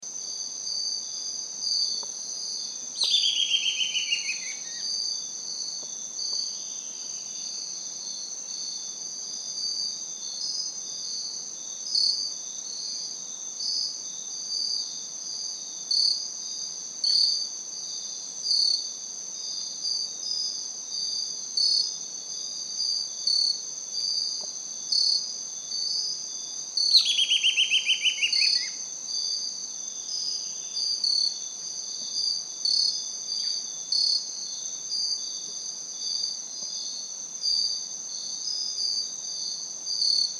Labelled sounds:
Lesser Woodcreeper (Xiphorhynchus fuscus)
- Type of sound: song
- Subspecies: tenuirostris
- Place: Porto Seguro, Bahia, Brazil
- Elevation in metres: 80
- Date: 2013-05-12 06:30
- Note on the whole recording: FNJV 30107 - Casa da Floresta